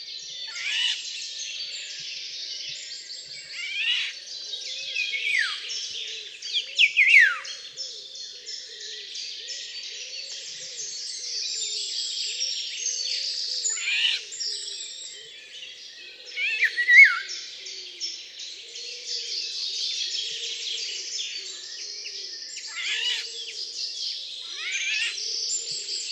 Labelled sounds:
Eurasian Golden Oriole (Oriolus oriolus)
- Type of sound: call, song
- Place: Les Bréviaires, Yvelines, Île-de-France, France
- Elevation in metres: 170
- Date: 2020-05-24 06:00